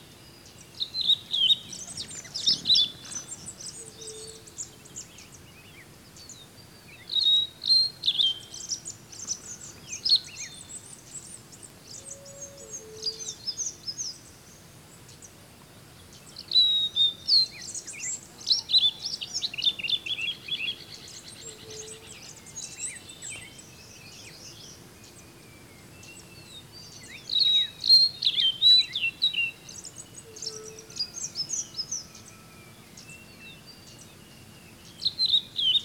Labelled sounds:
Andean Slaty Thrush (Turdus nigriceps)